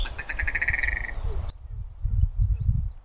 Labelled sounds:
Willow Ptarmigan (Lagopus lagopus)
- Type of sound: call
- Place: Salmon Lake, Nome Census Area, Alaska, United States
- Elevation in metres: 140
- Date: 2017-06-03 10:30